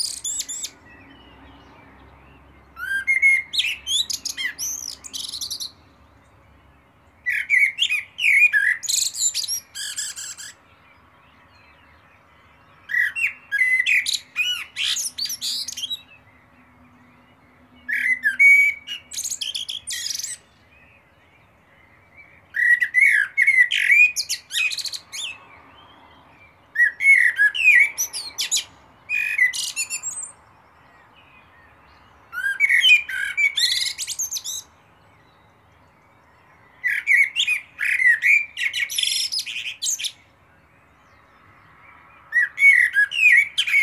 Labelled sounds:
Common Blackbird (Turdus merula)
- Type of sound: song